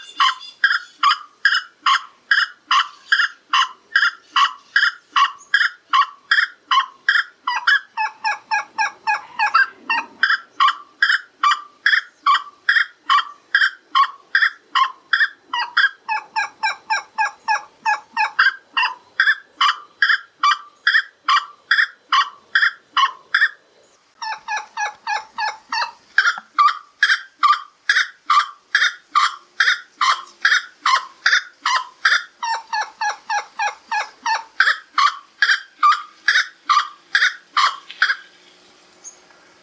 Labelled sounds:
Grey-cowled Wood Rail (Aramides cajaneus)
- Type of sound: song